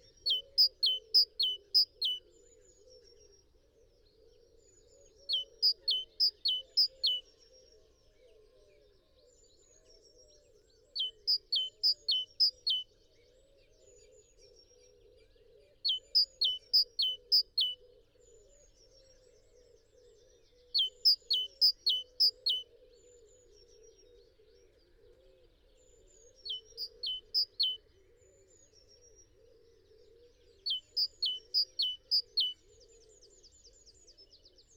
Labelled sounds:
Great Tit (Parus major)
- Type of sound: song